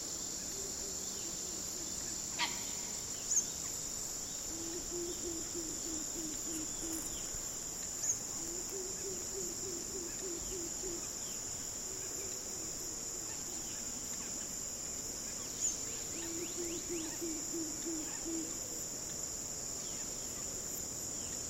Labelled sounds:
Halmahera Paradise-crow (Lycocorax pyrrhopterus)
- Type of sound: call